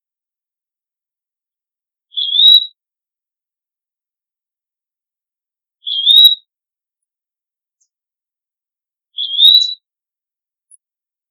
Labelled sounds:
Eastern Wood Pewee (Contopus virens)
- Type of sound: song
- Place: Campus UNAH-VS, San Pedro Sula, Cortés, Honduras
- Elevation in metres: 110
- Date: 2013-11-16 15:00